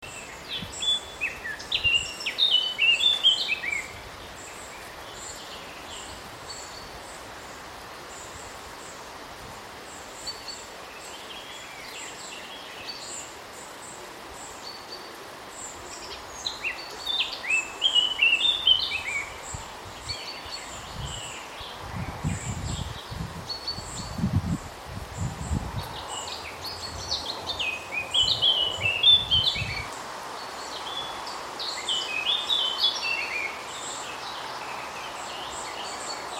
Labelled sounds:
Eurasian Blackcap (Sylvia atricapilla)
- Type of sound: song
- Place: Ruissalo Island, Turku, Finland
- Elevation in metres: 10
- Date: 2015-07-01 09:58